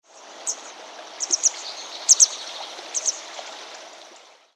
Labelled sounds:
Grey Wagtail (Motacilla cinerea)
- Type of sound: flight call
- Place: Sisalde, Ames, A Coruña, Galicia, Spain
- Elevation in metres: 30
- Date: 2022-01-23 12:00